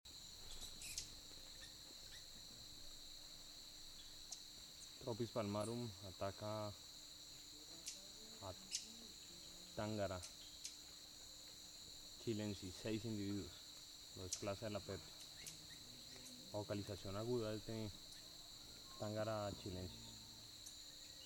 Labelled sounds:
Paradise Tanager (Tangara chilensis)
- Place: PNN Chiribiquete, río Mesay Puerto abeja, Colombia
- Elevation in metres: 350
- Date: 1999-01-06